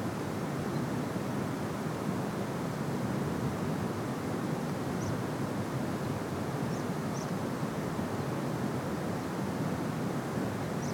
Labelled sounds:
Pallas's Reed Bunting (Emberiza pallasi)
- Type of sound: alarm call